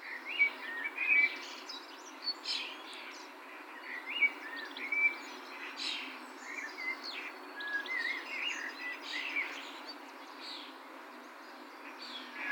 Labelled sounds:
Common Blackbird (Turdus merula)